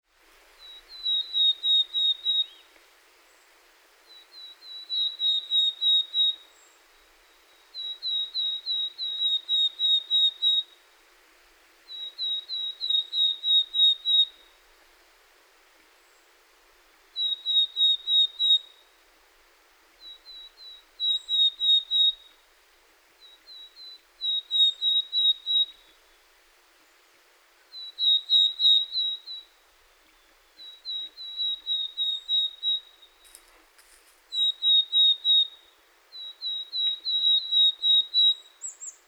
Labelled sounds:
Willow Tit (Poecile montanus)
- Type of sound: song
- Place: Gmina Lipowiec Kościelny, mławski, mazowieckie, Poland
- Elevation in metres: 160
- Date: 2017-02-27 10:30